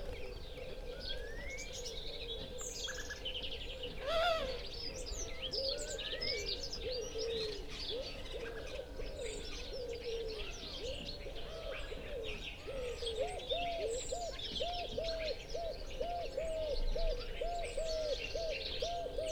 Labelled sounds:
Dunnock (Prunella modularis)